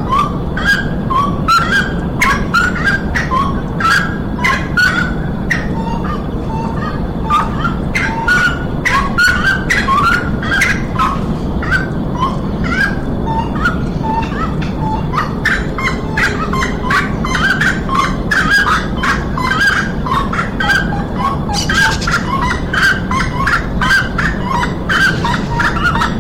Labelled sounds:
Grey-cowled Wood Rail (Aramides cajaneus)
- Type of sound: song